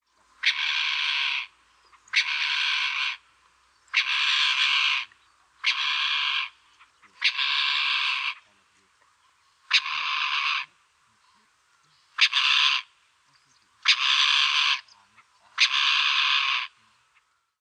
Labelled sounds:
Mountain Bamboo Partridge (Bambusicola fytchii)
- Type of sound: call
- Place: Doi Ang Khang, North Western Thailand, Thailand
- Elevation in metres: 1400
- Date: 2011-12-16 06:00